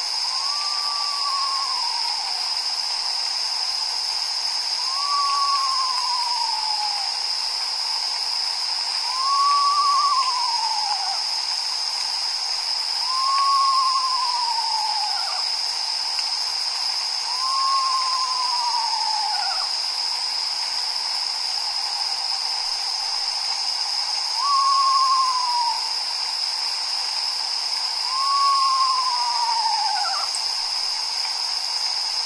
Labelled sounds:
Eastern Screech Owl (Megascops asio)
- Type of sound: song